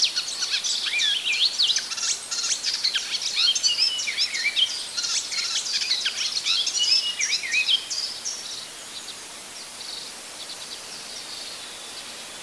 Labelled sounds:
Icterine Warbler (Hippolais icterina)